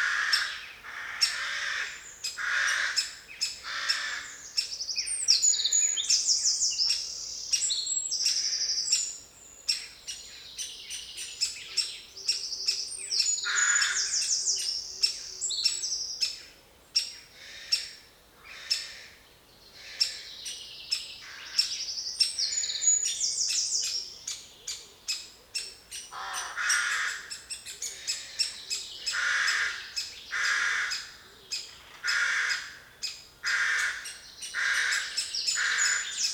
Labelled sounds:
Great Spotted Woodpecker (Dendrocopos major)